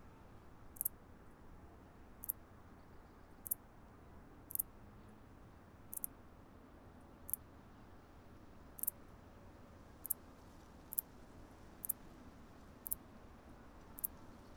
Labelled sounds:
Perez's Saddle Bush-cricke (Parasteropleurus perezii)
- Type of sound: calling song